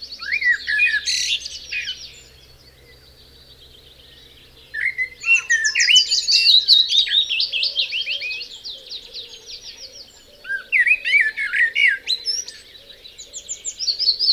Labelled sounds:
Willow Warbler (Phylloscopus trochilus)
- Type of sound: song